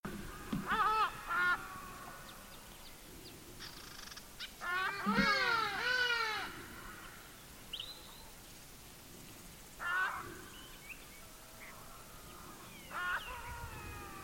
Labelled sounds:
Hadada Ibis (Bostrychia hagedash)
- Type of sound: call
- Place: Aberdeen Plain, Western District, Eastern Cape, South Africa
- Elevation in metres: 480
- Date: 2016-06-05 07:00
- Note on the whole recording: Recorded during the dawn chorus just before sunrise of several groups of the ibises calling to each other down a valley in the southern Karoo